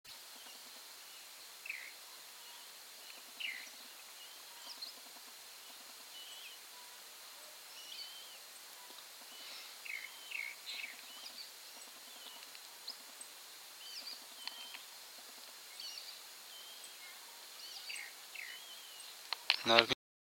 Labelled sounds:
Chalk-browed Mockingbird (Mimus saturninus)
- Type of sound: song
- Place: Santana do Paraíso, Minas Gerais, Brazil
- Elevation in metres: 320
- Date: 2014-03-03 11:00